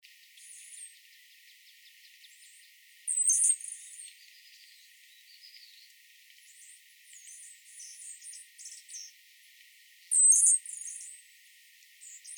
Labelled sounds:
Uniform Finch (Haplospiza unicolor)
- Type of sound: song
- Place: Parna Caparaó, Alto Caparaó, Minas Gerais, Brazil
- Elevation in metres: 2180
- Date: 2012-03-22 12:00
- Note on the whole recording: Several birds singing on bamboo thickets ( Chusquea sp.) next to Casa Queimada